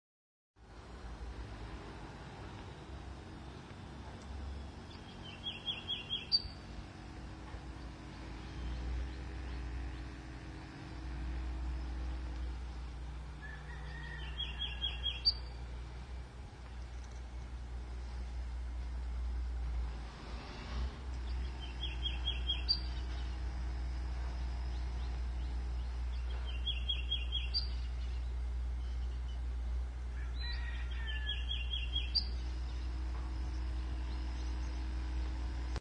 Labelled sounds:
Golden Vireo (Vireo hypochryseus)
- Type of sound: song
- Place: La Manzanilla, La Huerta, Jalisco, Mexico
- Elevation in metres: 40
- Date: 2020-05-09 09:30
- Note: Bird vocalizing loudly, up in a tree